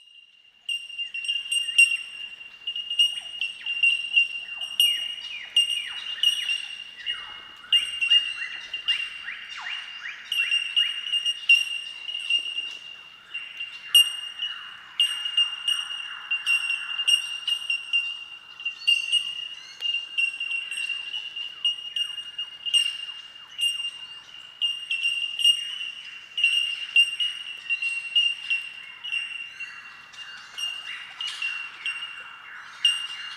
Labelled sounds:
Bell Miner (Manorina melanophrys)
- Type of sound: call
- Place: Watagans National Park (near Laguna), New South Wales, Australia
- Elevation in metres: 400
- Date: 2013-07-20 09:30